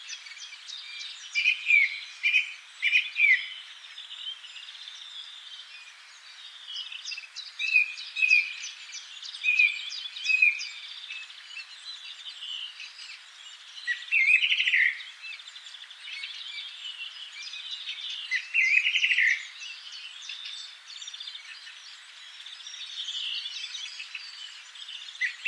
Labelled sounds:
Song Thrush (Turdus philomelos)
- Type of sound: song